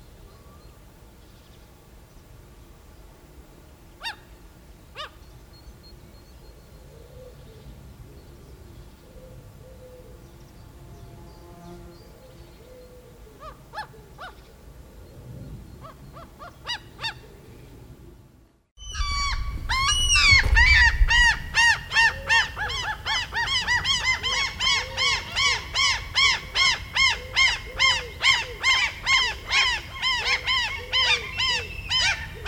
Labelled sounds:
Common Gull (Larus canus)
- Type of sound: call